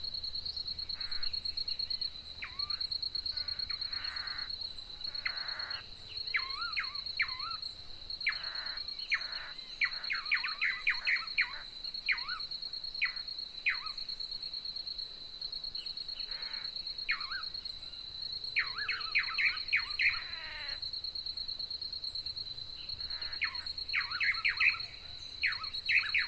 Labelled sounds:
Blue Manakin (Chiroxiphia caudata)
- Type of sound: call
- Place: Rio Bonito de Baixo - Nova Friburgo - RJ, Brazil
- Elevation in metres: 850
- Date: 2016-05-08 08:00
- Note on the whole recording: Forest edge